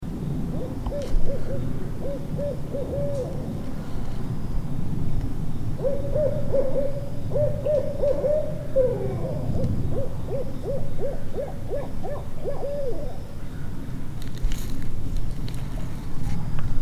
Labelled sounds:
Barred Owl (Strix varia)
- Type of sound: call, song
- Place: Walnut Grove campsite, Milford Lake SP, Geary County, Kansas, United States
- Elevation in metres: 360
- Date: 2017-05-11 22:31
- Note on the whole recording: Extended cut of song and calls between a presumably mated pair in taller deciduous and juniper woods near ravine adjacent to campgrounds. Signal amplified several dB for clarity